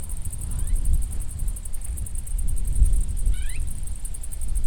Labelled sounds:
Crested Lark (Galerida cristata)
- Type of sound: flight call
- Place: Alt Camp (near El Pla de Santa Maria), Tarragona, Catalunya, Spain
- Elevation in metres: 320
- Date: 2020-08-14 11:30
- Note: very humid morning; cloudy; aprox. 28 degrees C; two specimens flying past over me